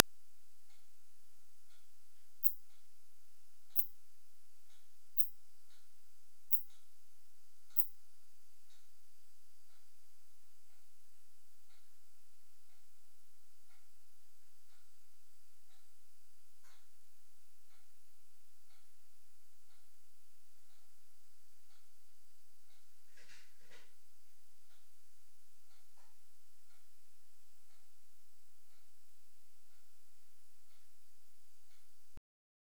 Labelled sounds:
Mediterranean Katydid (Phaneroptera nana)
- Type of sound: calling song
- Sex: male
- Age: adult
- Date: 2018-08-01 04:46
- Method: studio recording
- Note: original filename: Phaneropteranana2018_142 M00300.WAV, M in Gazekäfig